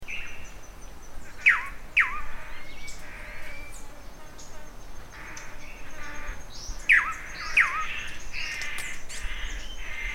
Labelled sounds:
Blue Manakin (Chiroxiphia caudata)
- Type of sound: call
- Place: 4x4 Trail, Reserva Ecológica de Guapiaçu, RJ, Brazil
- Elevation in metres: 190
- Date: 2014-09-09 09:07
- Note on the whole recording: Calls and some pre-lekking display vocalizations